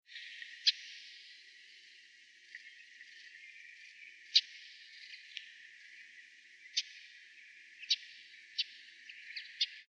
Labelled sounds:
Eurasian Tree Sparrow (Passer montanus)